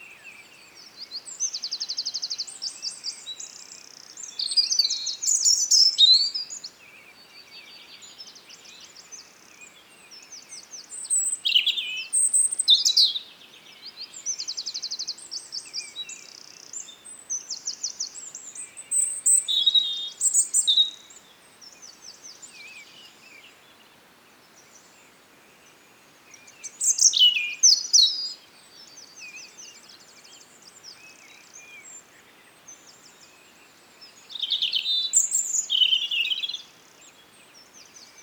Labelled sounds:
European Robin (Erithacus rubecula)
- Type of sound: song